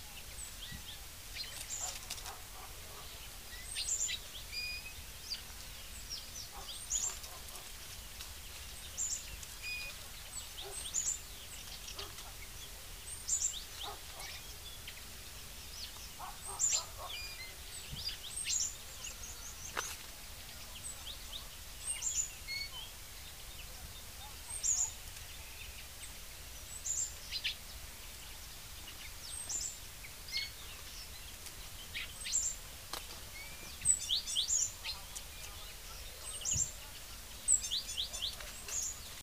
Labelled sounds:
Eurasian Tree Sparrow (Passer montanus)
- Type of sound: call